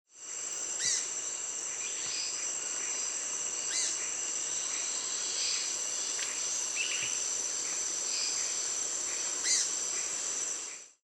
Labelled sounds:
Tropical Gnatcatcher (Polioptila plumbea)
- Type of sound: call
- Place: Colakreek, Para, Suriname
- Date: 2014-03-21 17:00